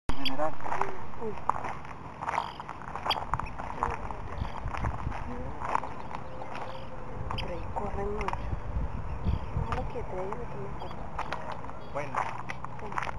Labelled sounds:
Wilson's Plover (Charadrius wilsonia)
- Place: Tucacas, Muncipio Autónomo Silva, Falcón, Venezuela
- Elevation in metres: 0
- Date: 2020-11-18 07:00